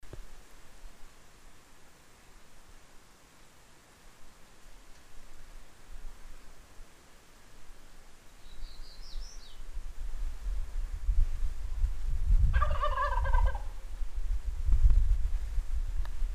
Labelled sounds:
Wild Turkey (Meleagris gallopavo)
- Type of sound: call
- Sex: male
- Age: adult
- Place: Sawmill Canyon (Huachuca Mountains), Cochise County, Arizona, United States
- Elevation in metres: 1900
- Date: 2017-04-07 07:30